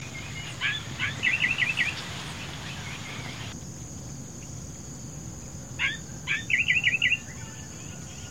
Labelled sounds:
African Reed Warbler (Acrocephalus baeticatus)
- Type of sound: song
- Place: Mazimbu, Morogoro, Tanzania
- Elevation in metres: 500
- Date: 2011-12-06 08:00
- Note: Thanks to David Moyer for ID-help! Zoom H4n internal mics